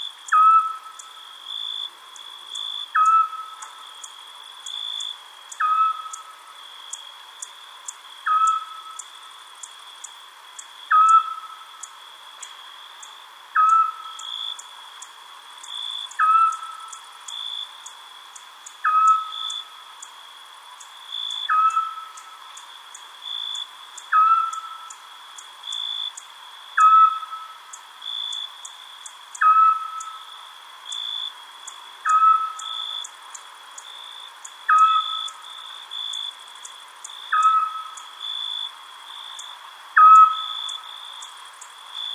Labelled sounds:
Eurasian Scops Owl (Otus scops)
- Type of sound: song